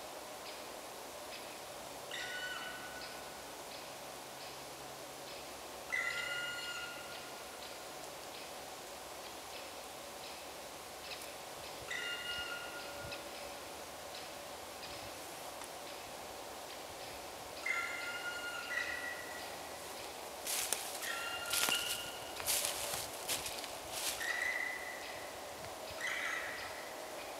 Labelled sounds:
Black Woodpecker (Dryocopus martius)
- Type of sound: call